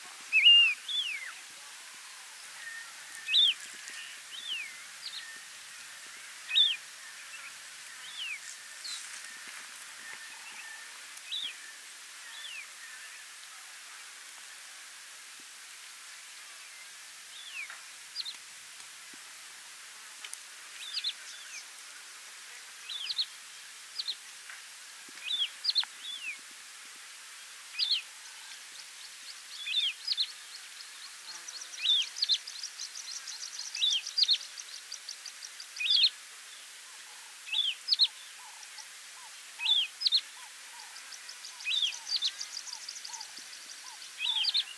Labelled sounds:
Yellow-throated Longclaw (Macronyx croceus)
- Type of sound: call